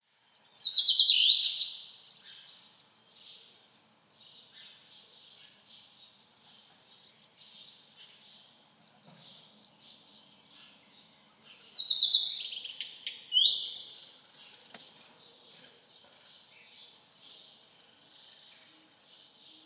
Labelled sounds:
Common Redstart (Phoenicurus phoenicurus)
- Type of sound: mimicry/imitation, song
- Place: Cordes-sur-Ciel, Tarn, Occitanie, France
- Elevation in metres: 280
- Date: 2020-05-07 07:05
- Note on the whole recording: Imitating the Black Redstart. High-pass filtered (1000Hz, 6dB)